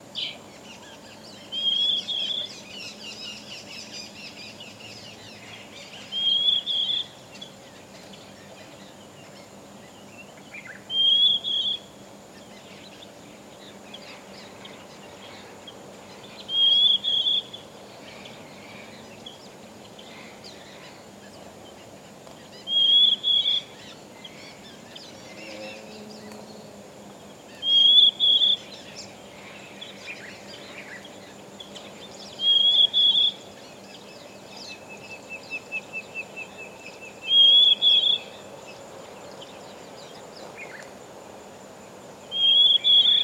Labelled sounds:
Grey Tit-Flycatcher (Myioparus plumbeus)
- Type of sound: song
- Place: Hoedspruit, South Africa
- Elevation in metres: 550
- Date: 2020-12-17 06:30